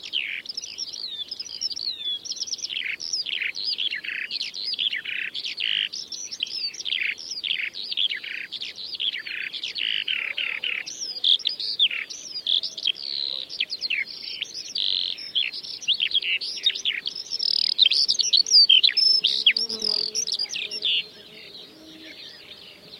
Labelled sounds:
Eurasian Skylark (Alauda arvensis)
- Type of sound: song